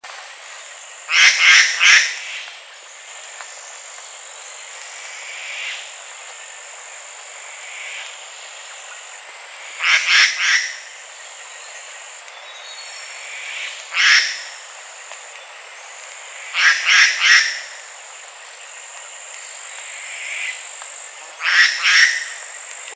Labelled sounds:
White-winged Magpie (Urocissa whiteheadi)
- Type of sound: song
- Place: Cuc Phuong, Vietnam
- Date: 2009-03-24